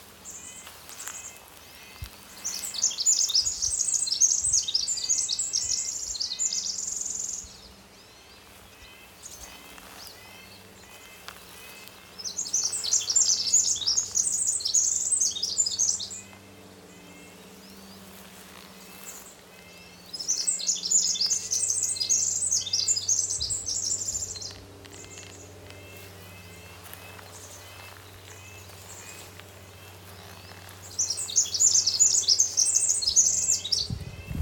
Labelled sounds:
Pacific Wren (Troglodytes pacificus)
- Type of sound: song
- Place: Fort Worden Historical State Park (near Port Townsend), Jefferson County, Washington, United States
- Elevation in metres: 70
- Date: 2021-04-11 09:30